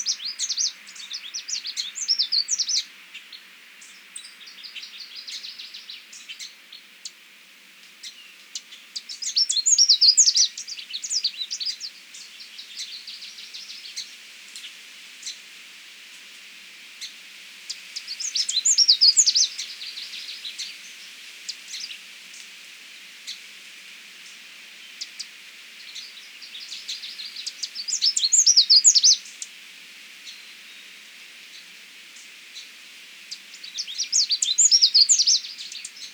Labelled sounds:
Canada Warbler (Cardellina canadensis)